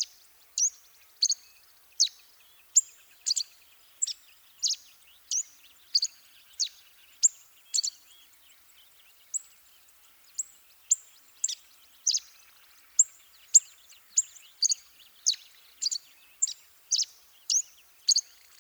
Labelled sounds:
Botteri's Sparrow (Peucaea botterii)
- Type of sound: song